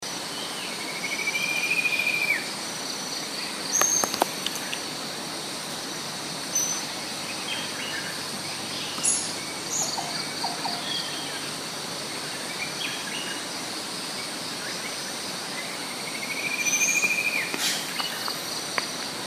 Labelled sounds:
Common Iora (Aegithina tiphia)
- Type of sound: song
- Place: Khao Sok Riverside Cottages, near Khao Sok National Park, Thailand
- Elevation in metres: 70
- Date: 2016-02-26 07:15
- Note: Recorded with iPhone 4s near main lodge grounds. Signal amplified significantly